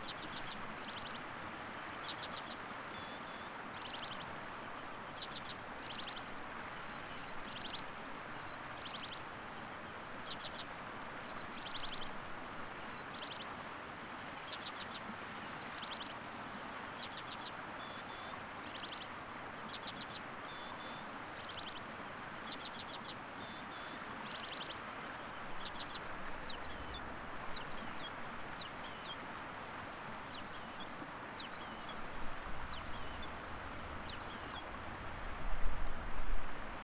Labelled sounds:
White-crowned Penduline Tit (Remiz coronatus)
- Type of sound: song
- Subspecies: coronatus
- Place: near Dzhabagly village, southern Kazakhstan province, Kazakhstan
- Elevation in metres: 1200
- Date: 2008-05-20